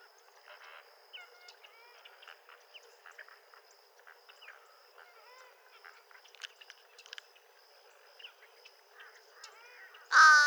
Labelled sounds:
Fish Crow (Corvus ossifragus)
- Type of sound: call